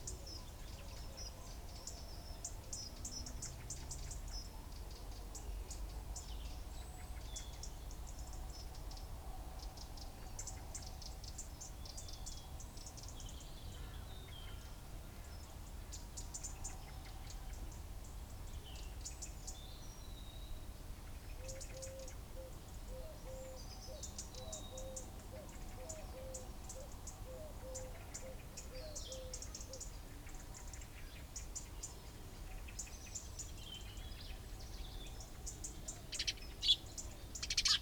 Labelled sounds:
European Robin (Erithacus rubecula)
- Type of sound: call